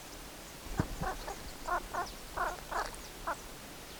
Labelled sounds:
Squacco Heron (Ardeola ralloides)
- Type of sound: call
- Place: Kilombero river (sailing on the river), near Ifakara bridge, Ulanga, Morogoro Region, Tanzania
- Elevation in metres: 245
- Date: 2019-06-29 12:24